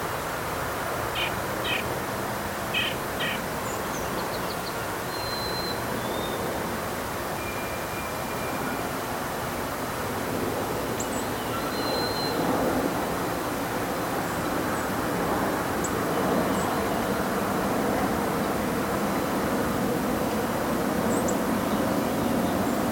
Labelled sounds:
White-breasted Nuthatch (Sitta carolinensis)
- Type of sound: Yank, call
- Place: Ernest Oros Nature Preserve, Avenel, New Jersey, United States
- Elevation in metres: 0
- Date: 2020-11-28 07:00